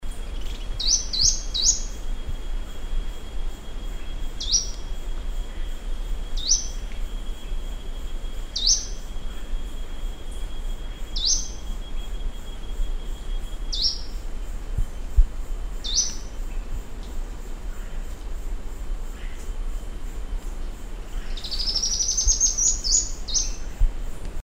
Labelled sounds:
Plain Xenops (Xenops minutus)
- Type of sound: song
- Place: Timóteo, Timóteo, Minas Gerais, Brazil
- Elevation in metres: 260
- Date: 2015-09-19 10:00